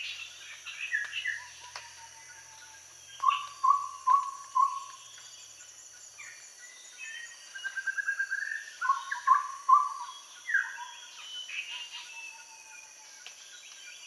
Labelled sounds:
Chestnut-rumped Babbler (Stachyris maculata)